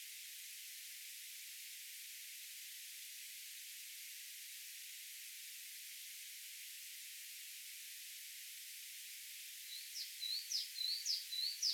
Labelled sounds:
Coal Tit (Periparus ater)
- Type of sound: song